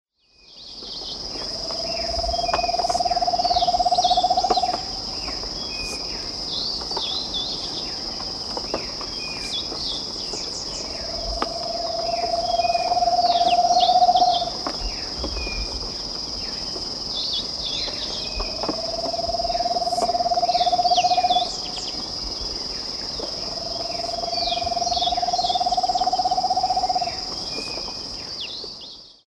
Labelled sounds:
Undulated Antpitta (Grallaria squamigera)
- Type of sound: song
- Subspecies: squamigera
- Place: Pichincha: Yanacocha, Volcán Pichincha, Ecuador
- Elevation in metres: 3500